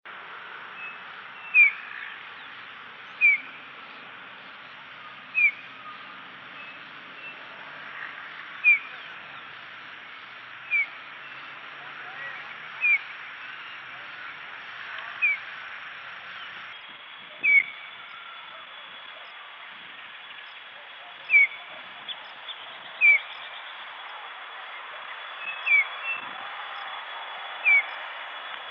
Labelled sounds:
White-tailed Kite (Elanus leucurus)
- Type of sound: call
- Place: Guacuri, Itupeva, São Paulo, Brazil
- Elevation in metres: 800
- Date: 2017-11-10 18:30
- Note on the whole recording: DCB 744-1